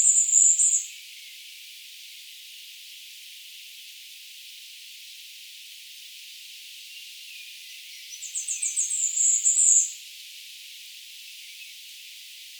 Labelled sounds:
Madeira Firecrest (Regulus madeirensis)